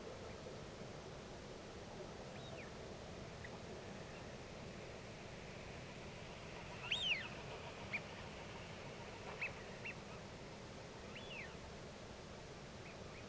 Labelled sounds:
Eurasian Wigeon (Mareca penelope)
- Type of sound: nocturnal flight call
- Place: Marki, powiat wołomiński, mazowieckie, Poland
- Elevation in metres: 80
- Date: 2021-03-24 04:00